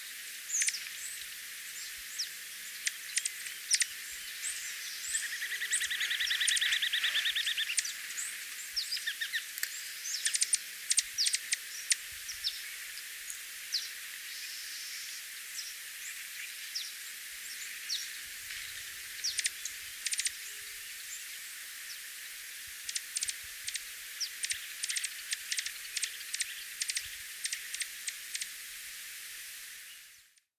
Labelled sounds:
Peruvian Sheartail (Thaumastura cora)
- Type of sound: call